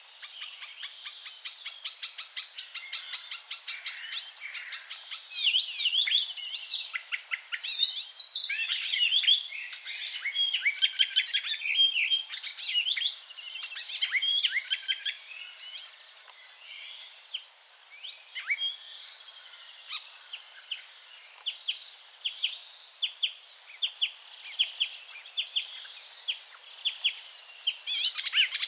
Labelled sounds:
Icterine Warbler (Hippolais icterina)
- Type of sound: song
- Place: Alstahaug, Nordland, Norway
- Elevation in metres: 0
- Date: 2018-06-10 05:30